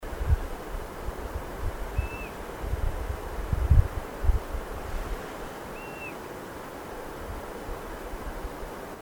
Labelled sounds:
Streak-throated Bush Tyrant (Myiotheretes striaticollis)
- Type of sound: song
- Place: Abra Malaga (polilepys forest), Peru
- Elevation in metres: 3500
- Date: 2011-10-13 08:00